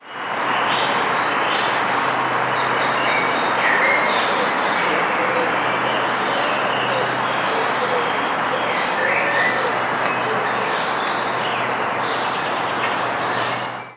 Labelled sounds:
Short-toed Treecreeper (Certhia brachydactyla)
- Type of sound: begging call, call
- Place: Park Czartoryskich, Poland
- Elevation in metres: 150
- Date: 2022-05-31 06:30
- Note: Constant 'srii'-sound from juveniles begging food